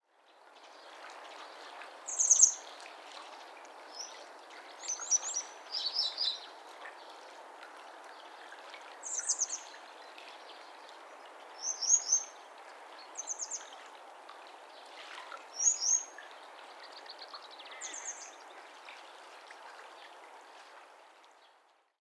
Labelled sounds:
Grey Wagtail (Motacilla cinerea)
- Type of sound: call, song
- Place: Meiningen, Bezirk Feldkirch, Vorarlberg, Austria
- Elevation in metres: 420
- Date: 2022-03-12 08:00